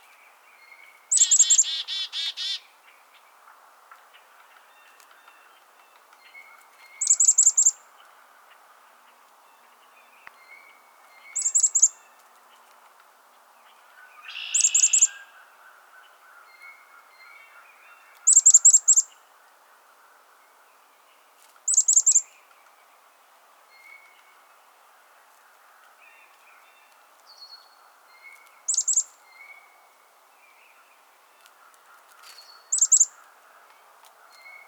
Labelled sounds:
Black-capped Chickadee (Poecile atricapillus)
- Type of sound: call